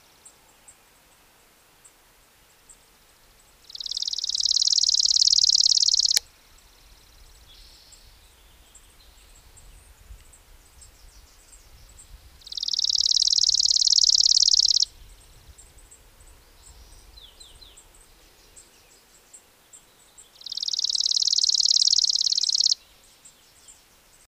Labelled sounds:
Chipping Sparrow (Spizella passerina)
- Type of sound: song